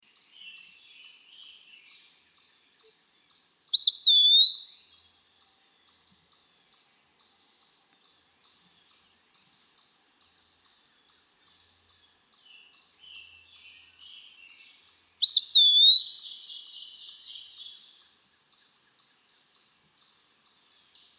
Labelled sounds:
Eastern Wood Pewee (Contopus virens)
- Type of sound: song
- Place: Cider Mill Pond Trailhead (near Brookline), Hillsborough County, New Hampshire, United States
- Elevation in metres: 70
- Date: 2020-05-24 10:00